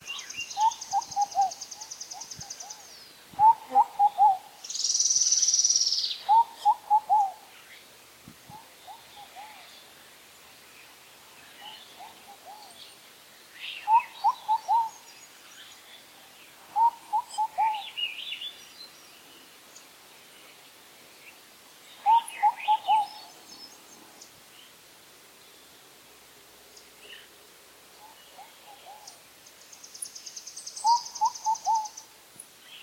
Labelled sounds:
Short-billed Pigeon (Patagioenas nigrirostris)
- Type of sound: song
- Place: Wilson Botanical Garden, Las Cruces, Puntaneras, Costa Rica
- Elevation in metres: 1200
- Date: 2014-03-26 06:30